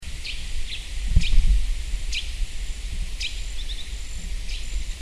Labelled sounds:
Red Tanager (Piranga flava)
- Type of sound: call
- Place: Monte Alegre, Telêmaco Borba, Paraná, Brazil
- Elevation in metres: 850
- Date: 2011-10-15 07:00
- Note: FNJV 29464 - Casa da Floresta